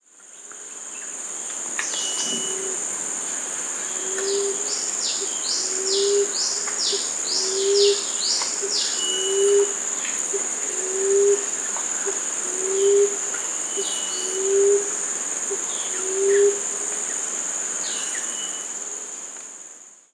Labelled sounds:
Common Emerald Dove (Chalcophaps indica)
- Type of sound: call
- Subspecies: indica
- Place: Nee Soon Swamp, Singapore
- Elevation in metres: 40
- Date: 2021-07-24 11:30